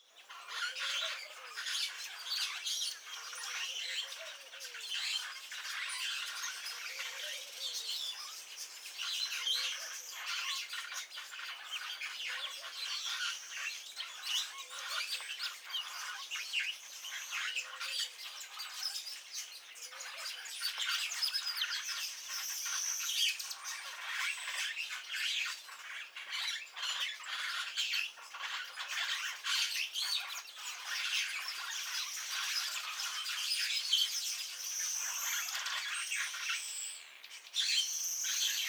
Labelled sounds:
Long-tailed Glossy Starling (Lamprotornis caudatus)
- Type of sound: song
- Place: Simal, Fatick, Senegal
- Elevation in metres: 10
- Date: 2019-05-05 11:00